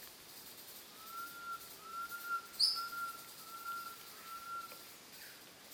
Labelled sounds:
Fasciated Antshrike (Cymbilaimus lineatus)
- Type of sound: song
- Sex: male
- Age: adult
- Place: Sinop, Cascalheiras - Mato Grosso, Brazil
- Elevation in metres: 340
- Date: 2022-09-22 8:45
- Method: in the hand